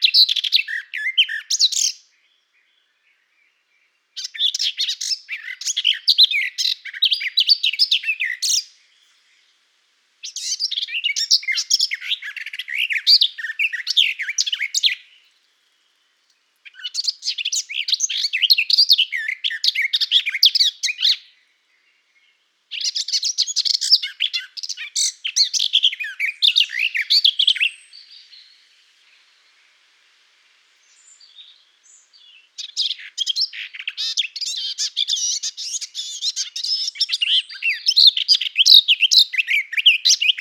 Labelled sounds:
Garden Warbler (Sylvia borin)
- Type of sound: song